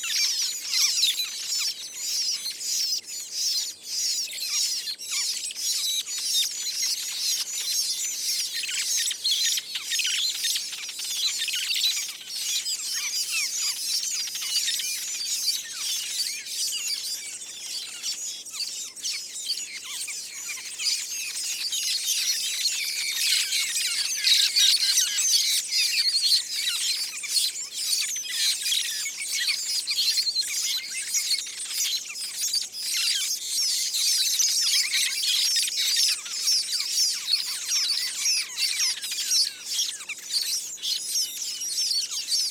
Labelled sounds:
Metallic Starling (Aplonis metallica)
- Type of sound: call